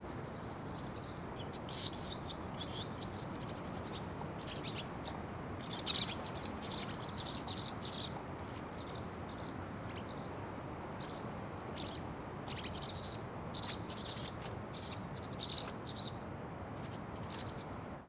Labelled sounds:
Barn Swallow (Hirundo rustica)
- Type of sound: flight call
- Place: Rönnäs Hyttbron, Leksand Municipality, Dalarnas län, Sweden
- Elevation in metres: 180
- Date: 2023-05-18 09:30